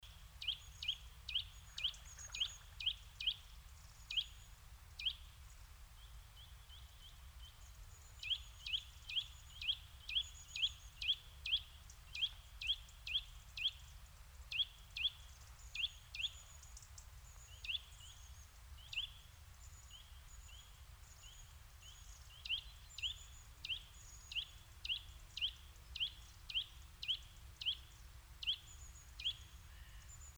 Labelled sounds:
Eurasian Nuthatch (Sitta europaea)
- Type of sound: call
- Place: río jándula, sierra de andújar, jaén, andalucía, Spain
- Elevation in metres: 240
- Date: 2017-11-23
- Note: El hábitat consiste en bosque mixto de pinos y encinas con matorral mediterráneo a la orilla de un río caudaloso